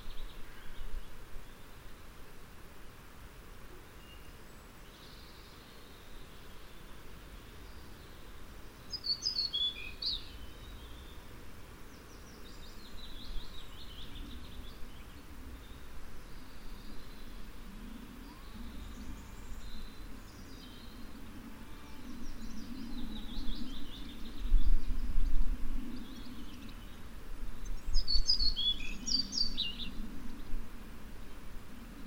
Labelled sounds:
European Pied Flycatcher (Ficedula hypoleuca)
- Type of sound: song